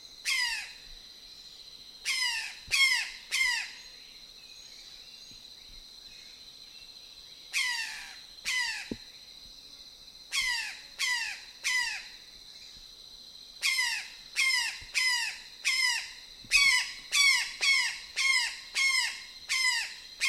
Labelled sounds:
Brown Jay (Psilorhinus morio)
- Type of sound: call